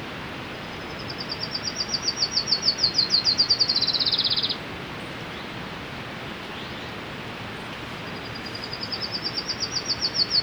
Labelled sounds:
Pale-legged Warbler (Myiothlypis signata)
- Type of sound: song